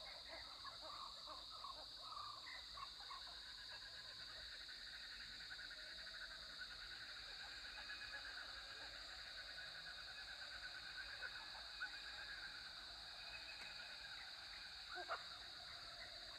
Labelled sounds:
Blue-winged Kookaburra (Dacelo leachii)
- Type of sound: song